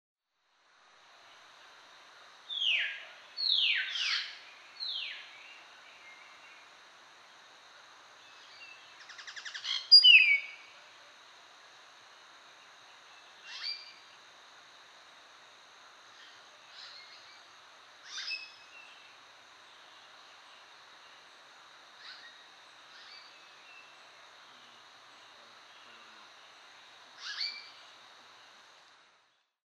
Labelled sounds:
Southern Hill Myna (Gracula indica)
- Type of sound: call
- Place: Kitulgala village area, Sri Lanka
- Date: 2016-03-20 8:30